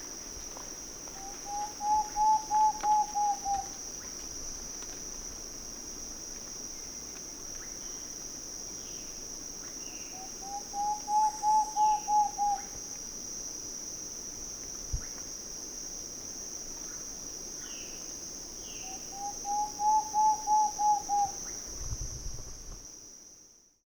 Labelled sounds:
Thrush-like Antpitta (Myrmothera campanisona)
- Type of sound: song